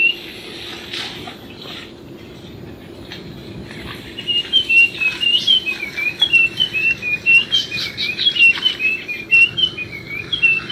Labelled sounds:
Puff-throated Babbler (Pellorneum ruficeps)
- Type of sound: song